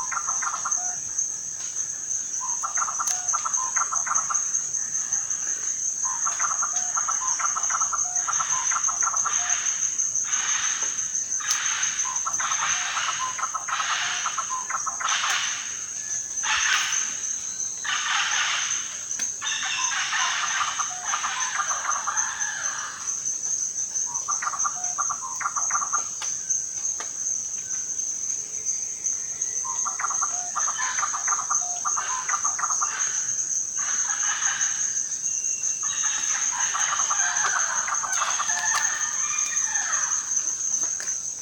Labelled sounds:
Song Wren (Cyphorhinus phaeocephalus)
- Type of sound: song